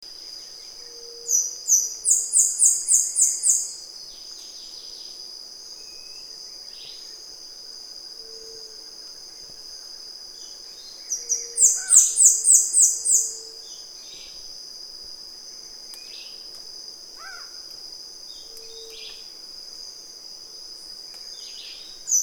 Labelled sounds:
Saffron-billed Sparrow (Arremon flavirostris)
- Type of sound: song
- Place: Barra Bonita, São Paulo, Barra Bonita, São Paulo, Brazil
- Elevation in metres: 500
- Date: 2016-12-13 07:00
- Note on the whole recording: FCF1841 - Fonoteca Casa da Floresta